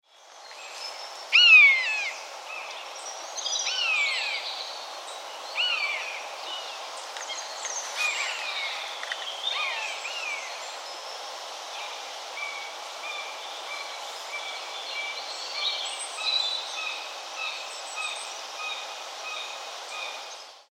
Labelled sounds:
Common Buzzard (Buteo buteo)
- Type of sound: call
- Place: Veiga de Pedramarrada, Carnota, Galicia, Spain
- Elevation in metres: 10
- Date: 2022-03-19 13:00